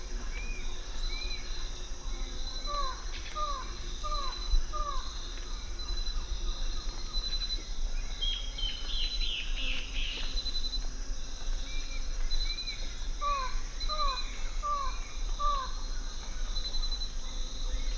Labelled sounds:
White-shouldered Antshrike (Thamnophilus aethiops)
- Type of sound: song
- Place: East of Los Indios, Federico Roman, Pando Department, Bolivia
- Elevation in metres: 160
- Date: 2021-08-25 06:45